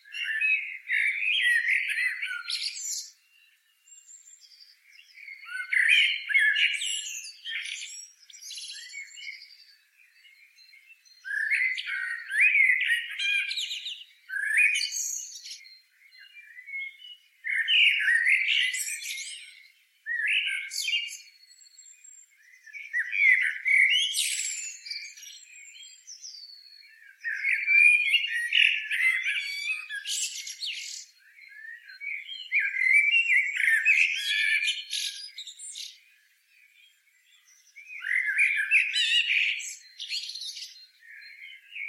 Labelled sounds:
Common Blackbird (Turdus merula)
- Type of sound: song